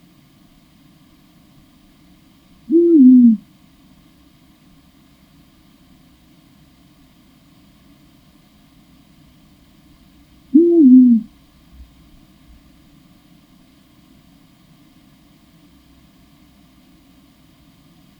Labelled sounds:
Eurasian Eagle-Owl (Bubo bubo)
- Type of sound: song
- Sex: male
- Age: adult
- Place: Prissé, Saône-et-Loire, Burgandy, France
- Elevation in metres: 420
- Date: 2020-12-20 22:20
- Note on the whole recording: enregistreur : AudioMoth 1.0.0